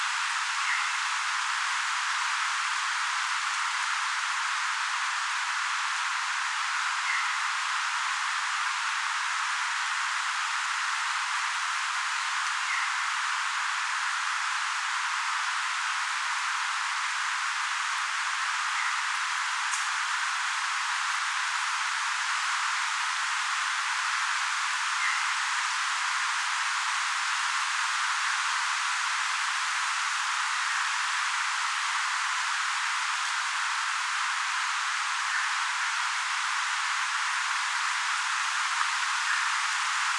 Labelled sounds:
Green-headed Oriole (Oriolus chlorocephalus)
- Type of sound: call
- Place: Mafuta_camp_site_forest_edge_near_Mafuta_village_South_Ukingu_(aka_Nguru)_Tanzania, Tanzania
- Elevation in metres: 603
- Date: 2021-08-14 12:50